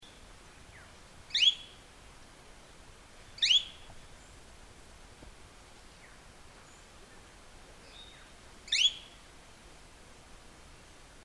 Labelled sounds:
Grey-headed Parakeet (Psittacula finschii)
- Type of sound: call
- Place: West of Chauk along road to Mt Victoria, Myanmar
- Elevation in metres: 650
- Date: 2011-01-14 11:30